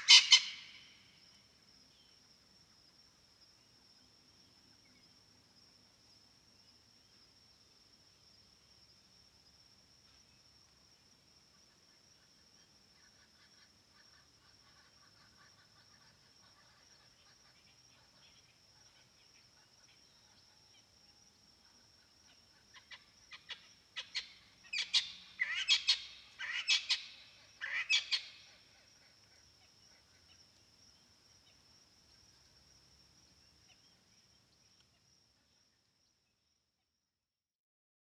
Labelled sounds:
Natal Spurfowl (Pternistis natalensis)
- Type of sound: song